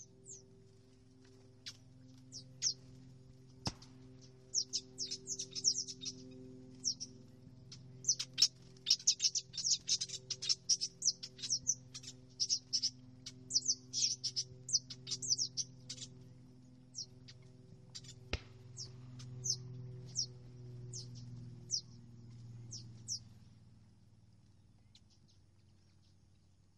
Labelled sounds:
Black-headed Weaver (Ploceus melanocephalus)